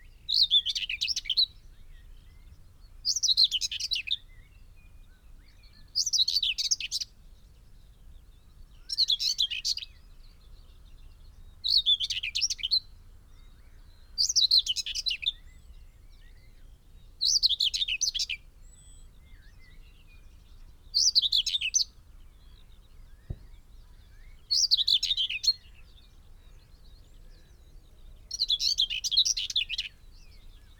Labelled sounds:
Common Whitethroat (Curruca communis)
- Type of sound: song